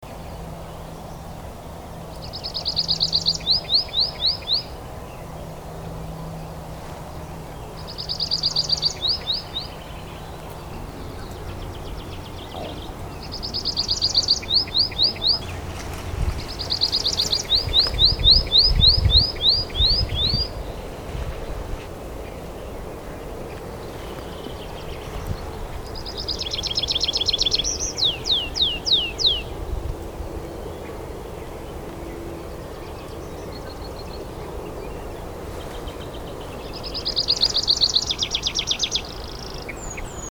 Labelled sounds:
Tree Pipit (Anthus trivialis)
- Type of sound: song
- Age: adult
- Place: Lille, Antwerpen, Vlaanderen, Belgium
- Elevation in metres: 20
- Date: 2020-05-08 17:00